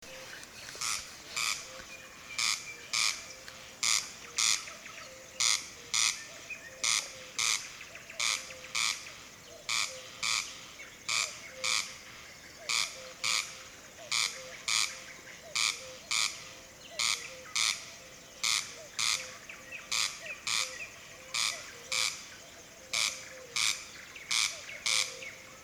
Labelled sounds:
Corn Crake (Crex crex)
- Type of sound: song
- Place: Kilemarskiy Rayon, Mari El Republic, Russian Federation
- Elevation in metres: 90
- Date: 2018-05-17 02:30